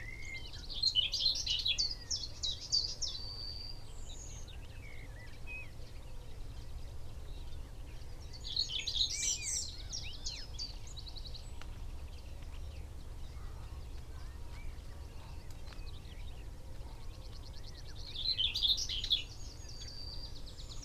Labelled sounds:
Common Chiffchaff (Phylloscopus collybita)